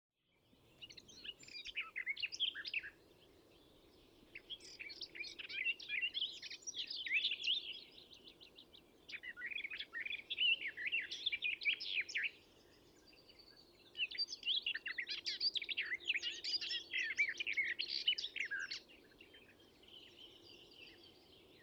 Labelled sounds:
Garden Warbler (Sylvia borin)
- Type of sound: song
- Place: Nes, Ringsaker, County of Hedmark, Norway
- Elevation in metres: 260
- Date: 2018-05-15 08:20